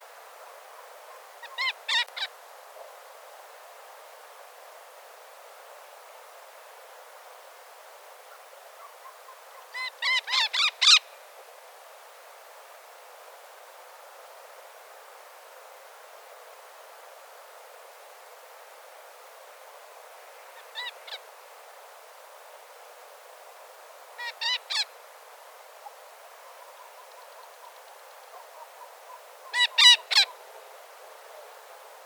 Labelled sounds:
Eleonora's Falcon (Falco eleonorae)
- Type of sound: call, flight call
- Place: Episkopi cliffs (Kensington cliffs), Limasol, Cyprus
- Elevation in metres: 120
- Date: 2016-07-25 19:45
- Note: calls given by birds flying in small groups above the breeding colony during early breeding season